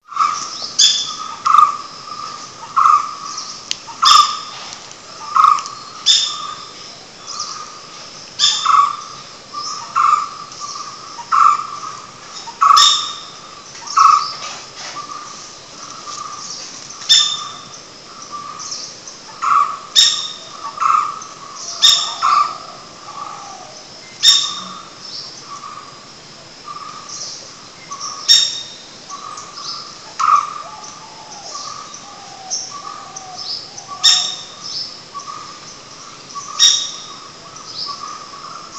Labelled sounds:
Streak-throated Woodpecker (Picus xanthopygaeus)
- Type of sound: call
- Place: Nilambur, Malappuram, Kerala, India
- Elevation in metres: 30
- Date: 2017-01-03 09:30